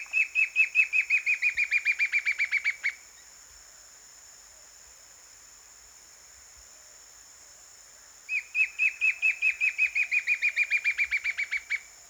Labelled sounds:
Black-tailed Antbird (Myrmoborus melanurus)
- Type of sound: song